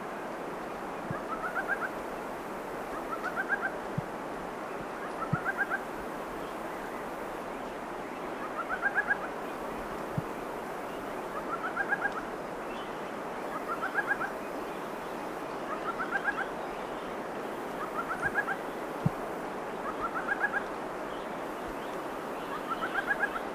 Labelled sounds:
Utcubamba Tapaculo (Scytalopus intermedius)
- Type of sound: call?